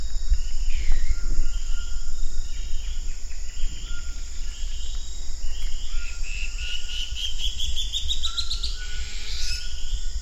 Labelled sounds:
Dusky-throated Antshrike (Thamnomanes ardesiacus)
- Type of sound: call, song
- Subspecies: obidensis
- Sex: female, male
- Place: Serra do Navio, AP, Brazil
- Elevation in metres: 170
- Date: 2014-03-01 09:00
- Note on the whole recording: ridgetop terra firme forest